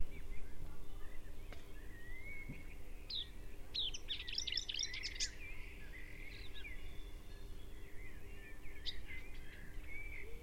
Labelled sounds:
Marsh Warbler (Acrocephalus palustris)
- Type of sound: song
- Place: Bernissart, Hainaut, Région wallonne, Belgium
- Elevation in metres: 20
- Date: 2015-05-18 19:00